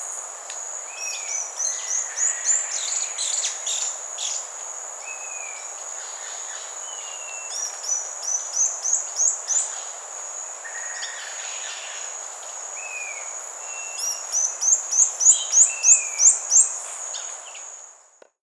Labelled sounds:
Spectacled Bristle Tyrant (Pogonotriccus orbitalis)
- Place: Reserva Natural La Isla Escondida, Orito, Putumayo, Colombia
- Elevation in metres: 850
- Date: 2020-12-07 16:00
- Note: with mixed flock